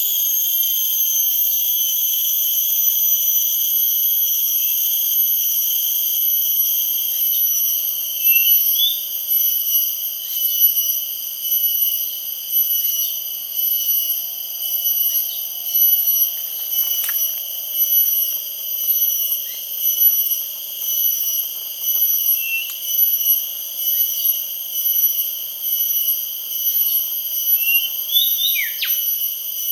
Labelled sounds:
Mangrove Whistler (Pachycephala cinerea)
- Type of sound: song